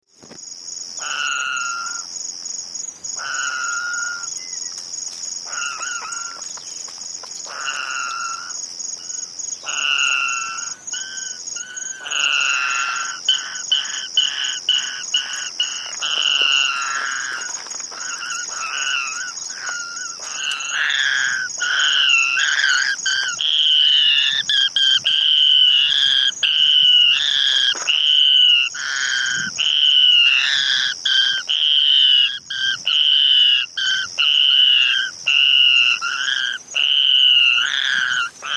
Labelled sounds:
Ocellated Crake (Micropygia schomburgkii)
- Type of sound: song
- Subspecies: chapmani
- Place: Parque Nacional da Serra da Canastra, São Roque de Minas, Minas Gerais, Brazil
- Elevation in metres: 1300
- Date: 2015-10-06 17:00